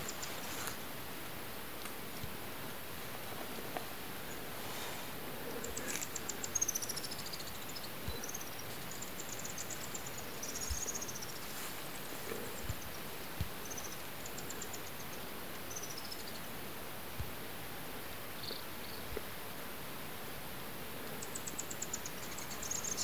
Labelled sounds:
Blue-bearded Helmetcrest (Oxypogon cyanolaemus)
- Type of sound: flight call
- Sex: female, male, uncertain
- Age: juvenile
- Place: Laguna #3, Complejo de Lagunas de Sevilla, Sierra Nevada de Santa Marta, Ciénaga, Magdalena, Colombia
- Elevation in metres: 3800
- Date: 2021-01-28 09:30
- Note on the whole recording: At least 6 individuals (2 males minimun) chasing and fighting in a rocky outcrop. Very sunny day, so it was hot. Some of day individuals came to drink and bath at very small waterfall